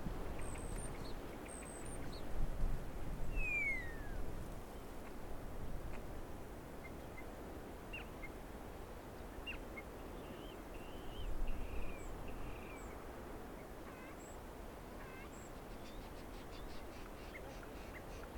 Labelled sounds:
Common Starling (Sturnus vulgaris)